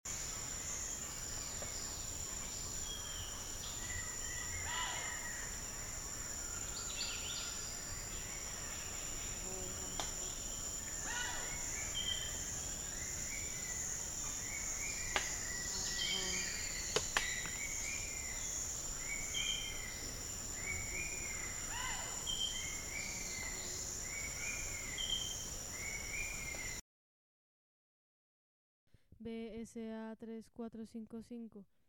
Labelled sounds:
Guianan Cock-of-the-rock (Rupicola rupicola)
- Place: PNN Chiribiquete, cuñaré, Colombia
- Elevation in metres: 350
- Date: 2000-01-11